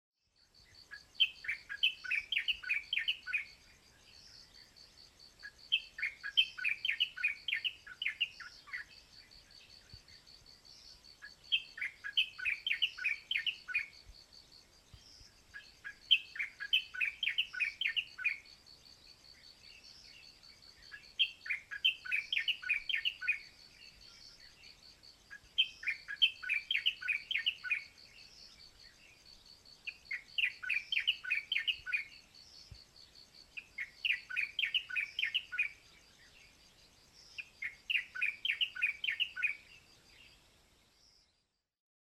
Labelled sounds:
Styan's Bulbul (Pycnonotus taivanus)
- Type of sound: song
- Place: Donghe Township, Taitung County, Taiwan
- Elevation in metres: 10
- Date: 2009-05-15 05:00